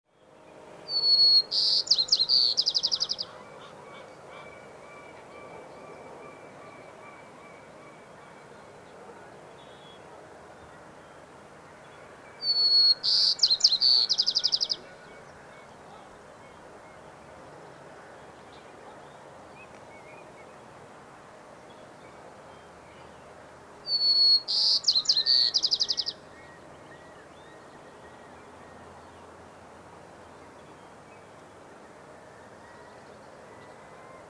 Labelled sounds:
White-crowned Sparrow (Zonotrichia leucophrys)
- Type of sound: song
- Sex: male
- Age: adult
- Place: Savenye Environmentally Sensitive Area (near Surrey), Metro Vancouver, British Columbia, Canada
- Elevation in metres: 0
- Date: 1992-04-17 07:30
- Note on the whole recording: Two sennheiser mics., stero Marantz cassette recorder